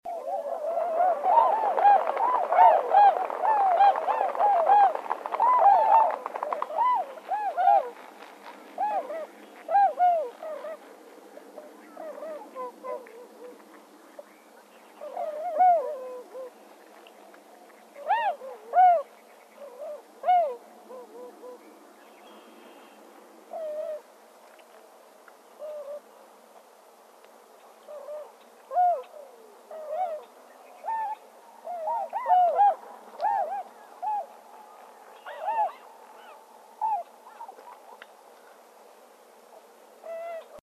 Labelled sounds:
Tundra Swan (Cygnus columbianus)
- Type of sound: call
- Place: Whitesbog, NJ, United States
- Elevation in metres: 5
- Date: 2011-03-14
- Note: about 20 birds